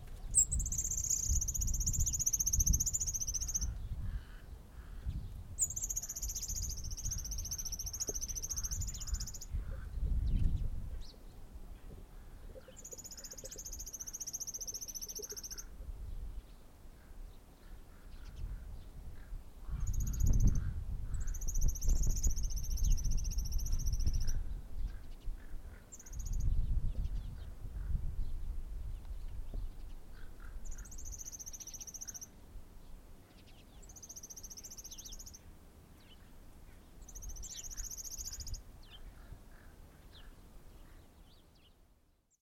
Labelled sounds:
Arabian Babbler (Argya squamiceps)